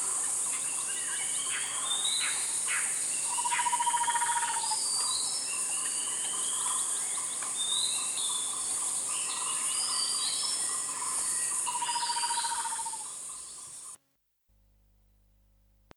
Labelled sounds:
Chestnut-winged Babbler (Cyanoderma erythropterum)
- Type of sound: call